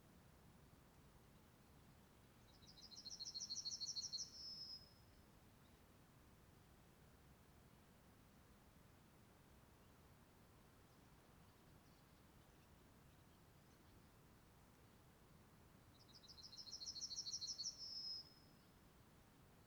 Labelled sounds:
Yellowhammer (Emberiza citrinella)
- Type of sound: song